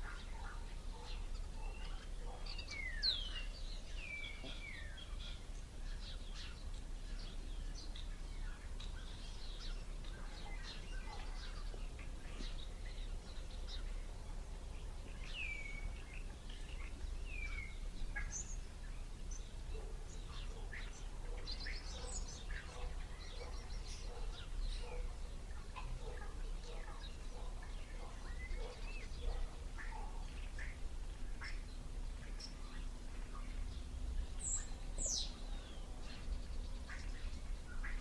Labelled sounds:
Spotless Starling (Sturnus unicolor)